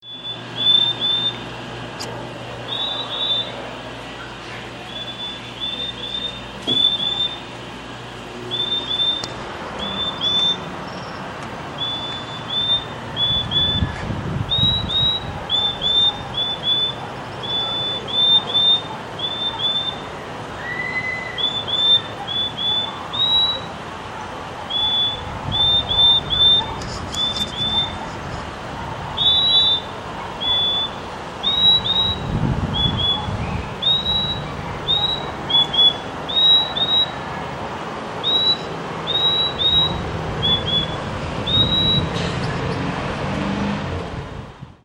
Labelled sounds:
Trinidad Euphonia (Euphonia trinitatis)
- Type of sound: song
- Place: Parroquia Santa Rosa (near Barquisimeto), Iribarren, Lara, Venezuela
- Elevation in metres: 500
- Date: 2015-01-03 05:00
- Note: Canto de 2 Saucitos en un arbol de Semeruco